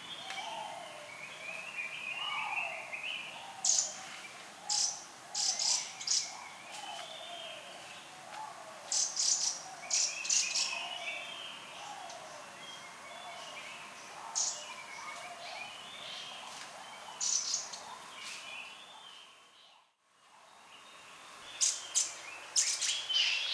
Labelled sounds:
Yellow-bellied Warbler (Abroscopus superciliaris)